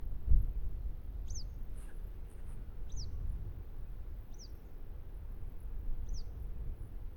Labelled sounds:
Western Yellow Wagtail (Motacilla flava)
- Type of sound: flight call
- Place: Paldiski, Lääne-Harju Rural Municipality, Harju maakond, Estonia
- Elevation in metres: 20
- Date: 2019-08-28 07:30